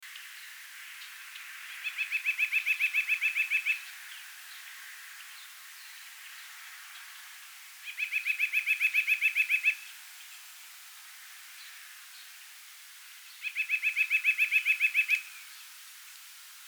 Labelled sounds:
White-breasted Nuthatch (Sitta carolinensis)
- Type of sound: song
- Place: Teller Farms, Boulder County, Colorado, United States
- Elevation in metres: 1600
- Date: 2014-05-11 07:51